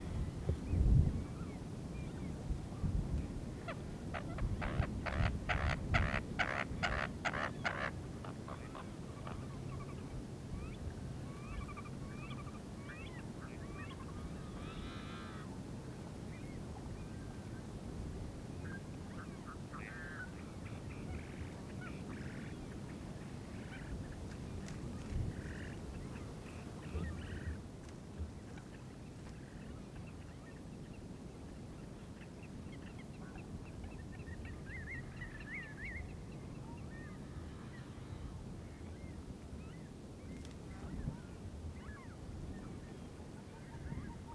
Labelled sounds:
American Coot (Fulica americana)
- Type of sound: call
- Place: Hope Lake, Glacier County, Montana, United States
- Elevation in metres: 1200
- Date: 2016-06-10 13:12